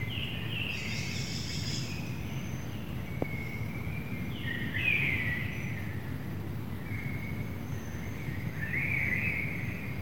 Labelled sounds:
Philippine Bulbul (Hypsipetes philippinus)
- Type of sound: song